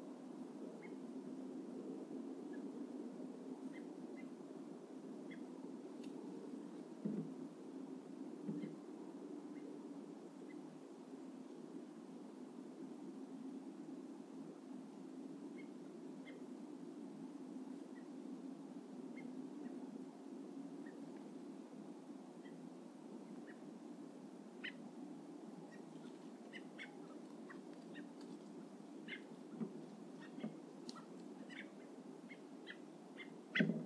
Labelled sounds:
Redwing (Turdus iliacus)
- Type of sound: call